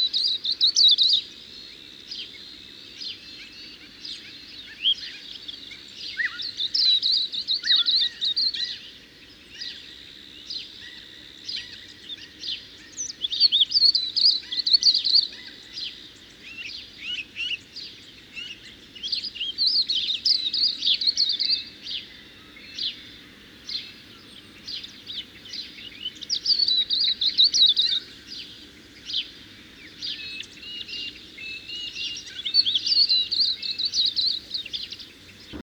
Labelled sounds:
Silvereye (Zosterops lateralis)
- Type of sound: Song